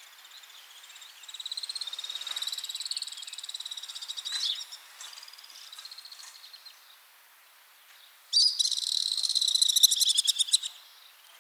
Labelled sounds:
Alpine Swift (Tachymarptis melba)
- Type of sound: flight call